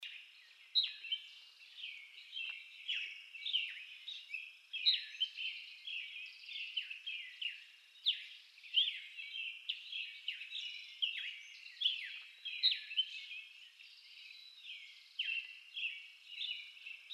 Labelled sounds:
Hepatic Tanager (Piranga hepatica)
- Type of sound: song
- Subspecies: hepatica
- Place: Mesa El Campanero, Yécora, Sonora, Mexico
- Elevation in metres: 2100
- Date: 2018-07-28 05:12
- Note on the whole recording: song at dawn; not seen; from canopy of pines; sounds like Hepatic in general, but there is a buzzier note that is not normal to me; ID partly from incorporated note that is or is like the call note